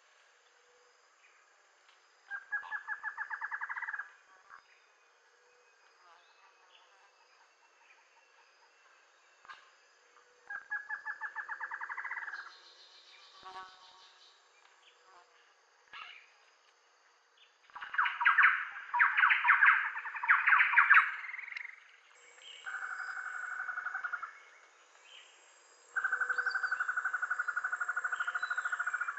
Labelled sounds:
Bolivian Slaty Antshrike (Thamnophilus sticturus)
- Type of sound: song